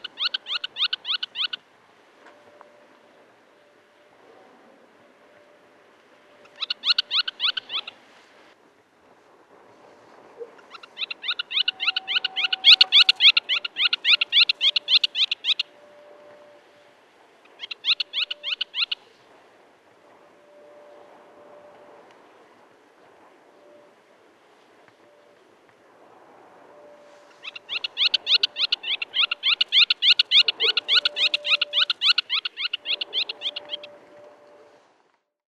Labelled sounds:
Common Miner (Geositta cunicularia)